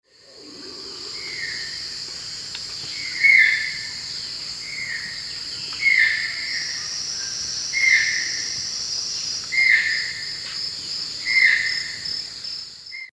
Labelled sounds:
Channel-billed Toucan (Ramphastos vitellinus)
- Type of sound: song
- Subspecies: culminatus
- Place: Sucumbíos: 'Sacha Lodge', n bank Río Napo, Ecuador
- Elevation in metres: 230
- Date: 1995-03-09 08:20